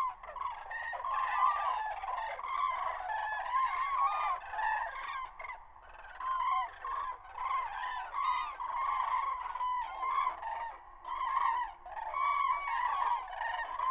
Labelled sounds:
Common Crane (Grus grus)